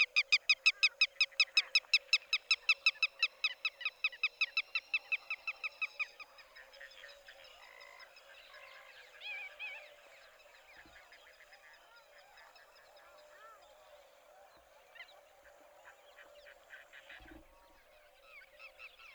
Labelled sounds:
Red-wattled Lapwing (Vanellus indicus)
- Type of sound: call